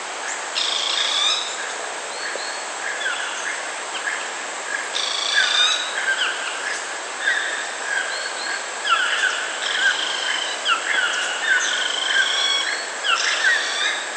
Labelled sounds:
Boat-billed Flycatcher (Megarynchus pitangua)
- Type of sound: call
- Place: La Selva, Heredia, Costa Rica
- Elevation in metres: 80
- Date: 2018-12-31 15:43